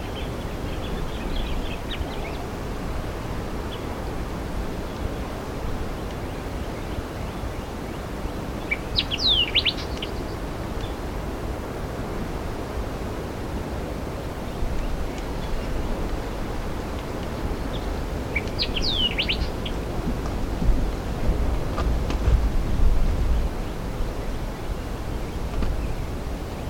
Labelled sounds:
White-eyed Vireo (Vireo griseus)
- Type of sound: song